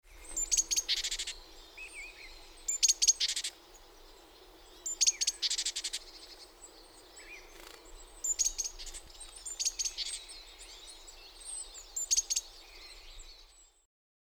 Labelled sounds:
Great Tit (Parus major)
- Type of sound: alarm call
- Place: Gmina Lipowiec Kościelny, Mława County, Masovian Voivodeship, Poland
- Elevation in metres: 160
- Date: 2017-03-10 07:00